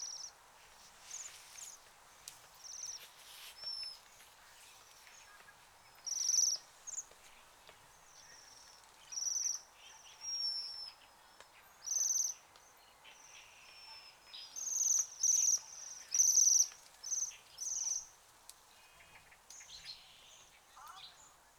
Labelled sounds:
Bohemian Waxwing (Bombycilla garrulus)
- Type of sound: call